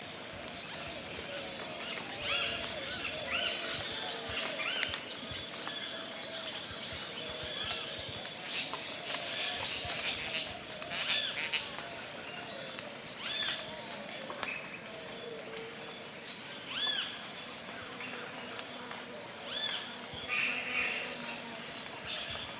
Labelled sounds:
West Mexican Euphonia (Euphonia godmani)
- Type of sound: call
- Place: Singayta, San Blas, Nayarit, Mexico
- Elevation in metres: 50
- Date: 2002-03-31 06:00
- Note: ID certainty 90%. (Archiv. tape 144 side B track 15 seq. A)